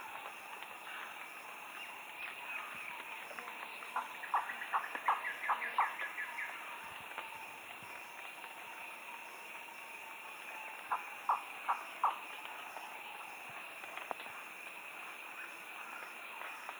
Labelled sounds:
Manu Antbird (Cercomacra manu)